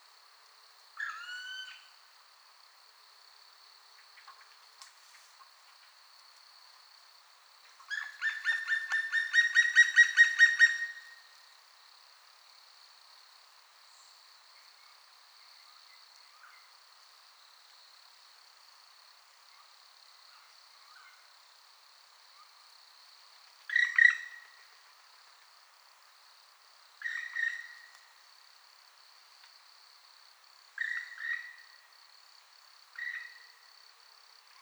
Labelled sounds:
Black Woodpecker (Dryocopus martius)
- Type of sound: call, song
- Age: adult, juvenile
- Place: Galez, Hautes-Pyrénées, Occitanie, France
- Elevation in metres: 460
- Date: 2022-07-25 19:33